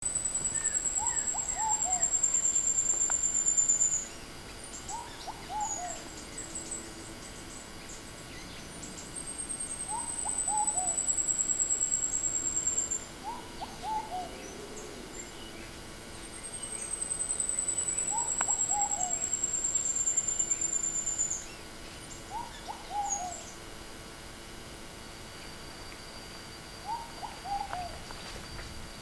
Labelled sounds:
Ruddy Pigeon (Patagioenas subvinacea)
- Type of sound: song
- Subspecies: berlepschi
- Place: RNA Arrierito Anioqueño, Colombia
- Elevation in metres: 1650
- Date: 2010-01-24 10:00
- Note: [no idea what the high-pitched trill is]